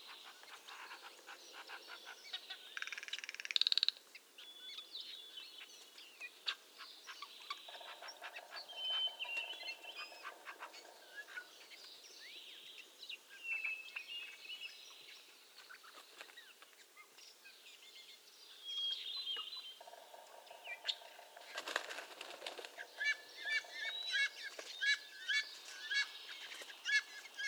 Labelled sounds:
Steller's Jay (Cyanocitta stelleri)
- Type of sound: call